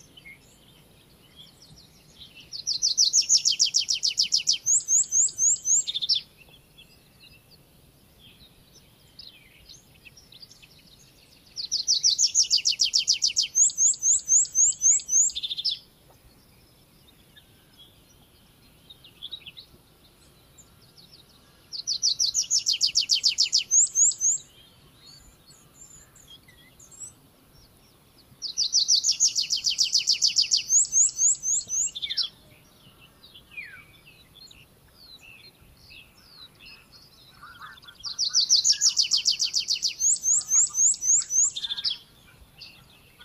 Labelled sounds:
Tree Pipit (Anthus trivialis)
- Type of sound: song